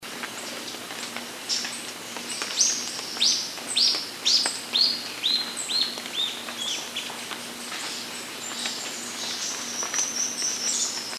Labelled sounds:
Olivaceous Woodcreeper (Sittasomus griseicapillus)
- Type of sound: song
- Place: Boraceia Biological Station, SP state, Brazil
- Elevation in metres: 950
- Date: 2000-06-01 07:10